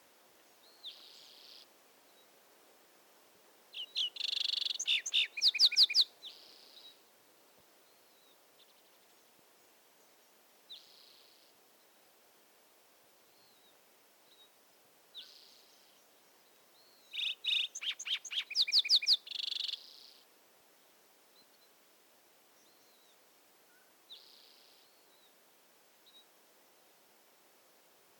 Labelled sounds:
Lark Sparrow (Chondestes grammacus)
- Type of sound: song